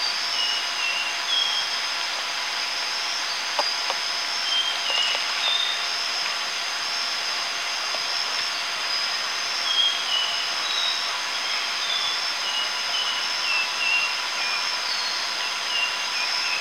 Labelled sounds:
Northern Nightingale-Wren (Microcerculus philomela)
- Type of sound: song